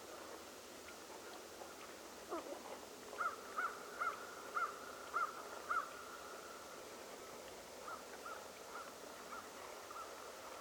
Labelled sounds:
Sharp-tailed Grouse (Tympanuchus phasianellus)
- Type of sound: call